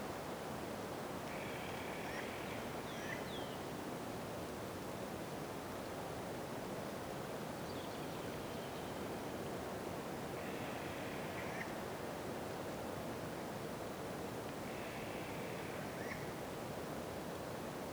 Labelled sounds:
Spotted Nutcracker (Nucifraga caryocatactes)
- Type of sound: call
- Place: Ermistu, Pärnu City, Pärnu County, Estonia
- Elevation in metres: 40
- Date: 2024-03-24 09:30